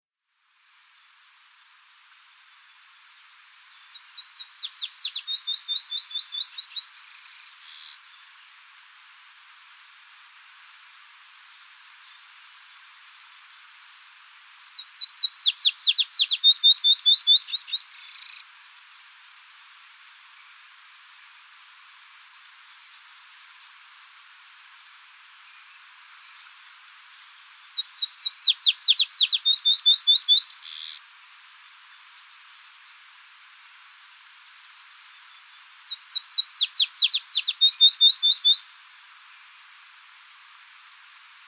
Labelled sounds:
Morelet's Seedeater (Sporophila morelleti)
- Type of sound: song
- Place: Ciudad de Cuetzalan, Puebla, Mexico
- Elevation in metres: 1000
- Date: 2013-08-15 16:00